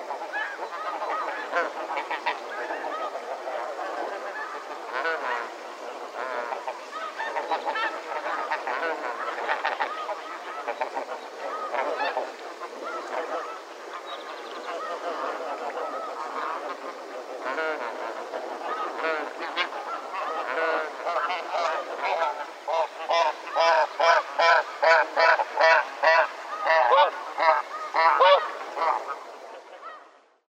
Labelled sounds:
Snow Goose (Anser caerulescens)